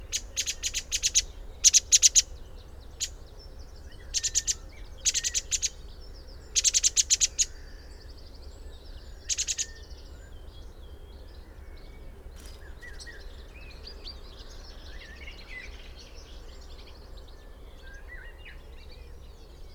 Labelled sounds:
Song Thrush (Turdus philomelos)
- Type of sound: alarm call, call
- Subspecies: clarkei
- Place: Ryedale District (near West Lutton), North Yorkshire, England, United Kingdom
- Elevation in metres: 100
- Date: 2018-05-05 06:50
- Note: Song thrush call ... not filtered ... parabolic ... background noise